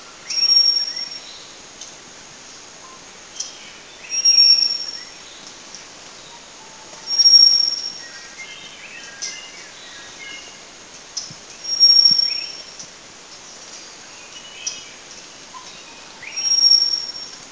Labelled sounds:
Malabar Whistling Thrush (Myophonus horsfieldii)
- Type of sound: call
- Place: Kakkadampoyil, Malappuram, Kerala, India
- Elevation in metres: 650
- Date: 2017-03-19 10:00